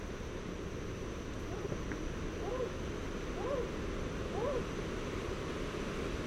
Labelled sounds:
Comoros Blue Pigeon (Alectroenas sganzini)
- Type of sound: song
- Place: Mamoudzou, Mamoudzou, Comoros
- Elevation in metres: 20
- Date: 2017-10-17 07:00